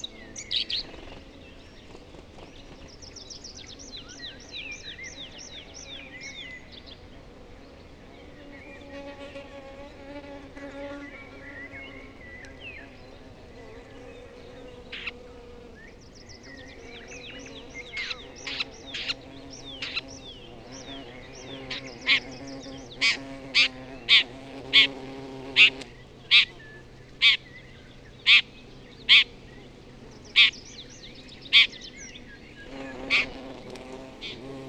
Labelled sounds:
Red-backed Shrike (Lanius collurio)
- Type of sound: song